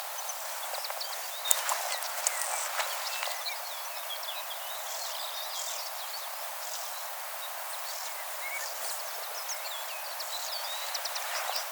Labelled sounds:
European Stonechat (Saxicola rubicola)
- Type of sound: alarm call, call
- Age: juvenile
- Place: SCP, Niton, Isle of Wight, England, United Kingdom
- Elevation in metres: 30
- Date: 2021-05-11 09:25
- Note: Fledgling with adult male and female